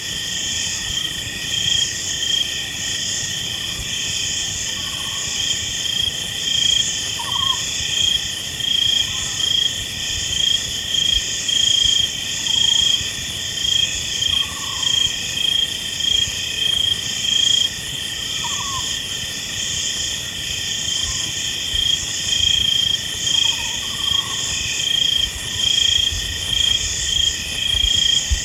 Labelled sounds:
African Scops Owl (Otus senegalensis)
- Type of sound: song